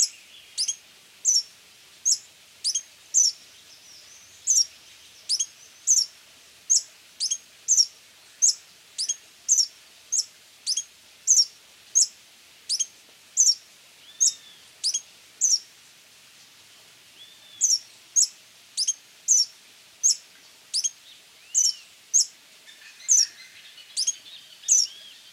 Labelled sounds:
Scale-throated Hermit (Phaethornis eurynome)
- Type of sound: song